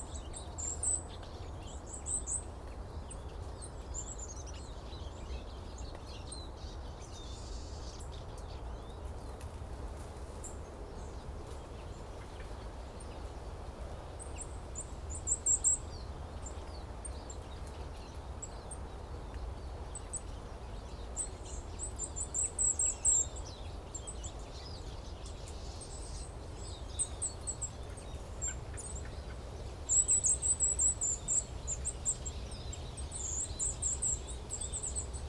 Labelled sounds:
Goldcrest (Regulus regulus)
- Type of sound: call